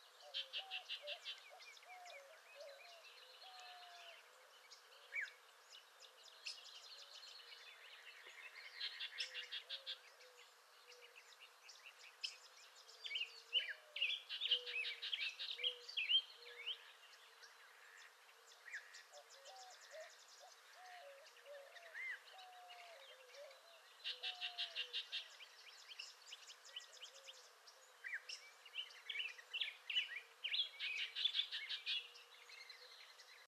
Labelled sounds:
Black-headed Grosbeak (Pheucticus melanocephalus)
- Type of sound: song